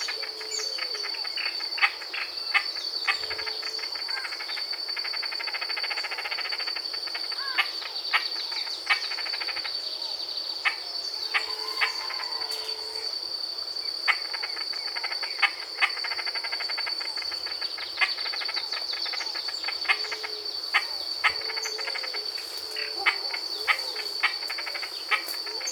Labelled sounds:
Henna-capped Foliage-gleaner (Clibanornis rectirostris)